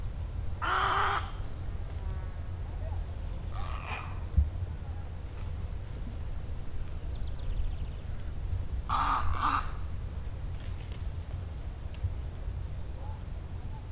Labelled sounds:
Snowy Egret (Egretta thula)
- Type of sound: flight call
- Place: Rio João Mendes, Niterói, Rio de Janeiro, Brazil
- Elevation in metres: 0
- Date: 2020-07-17 11:00